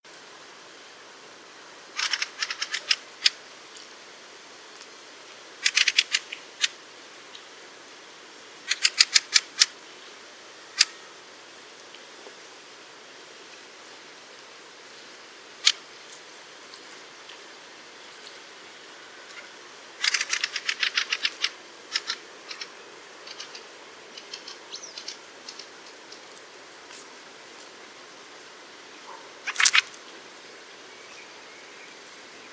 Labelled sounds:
Fieldfare (Turdus pilaris)
- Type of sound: alarm call, call
- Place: Lierne, Trøndelag, Norway
- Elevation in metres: 340
- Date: 2020-06-08 21:45